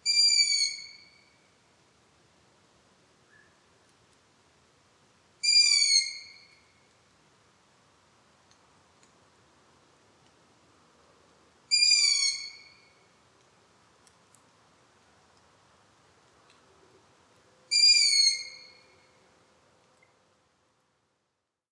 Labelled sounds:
Long-eared Owl (Asio otus)
- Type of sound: begging call